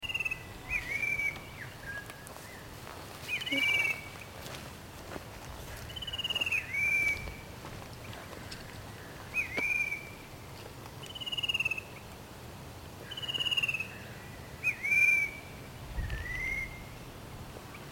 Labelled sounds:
Fan-tailed Cuckoo (Cacomantis flabelliformis)
- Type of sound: call, song
- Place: South Morang, City of Whittlesea, Victoria, Australia
- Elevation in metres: 120
- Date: 2021-11-06 11:30
- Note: Two birds making different calls in trees above the gorge